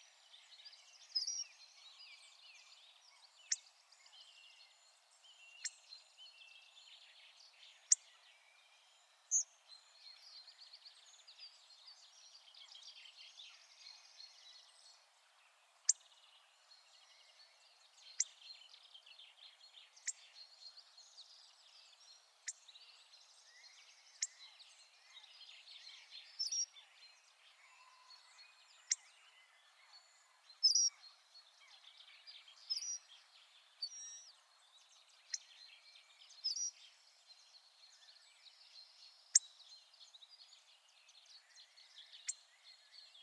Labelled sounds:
Hawfinch (Coccothraustes coccothraustes)